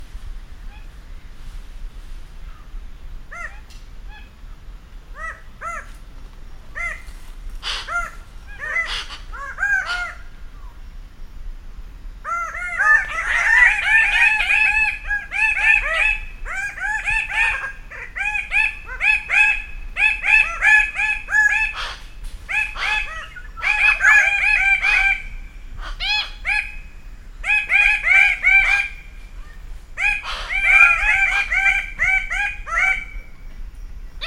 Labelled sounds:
Red Bird-of-paradise (Paradisaea rubra)
- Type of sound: call, song
- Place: Waigeo Selatan, Kabupaten Raja Ampat, Papua Barat, Indonesia
- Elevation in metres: 410
- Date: 2019-09-03 06:00